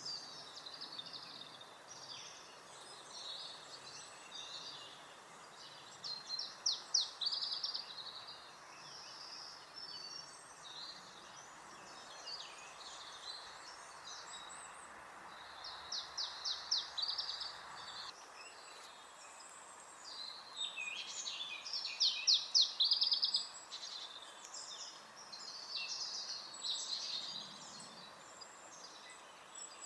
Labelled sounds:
Iberian Chiffchaff (Phylloscopus ibericus)
- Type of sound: song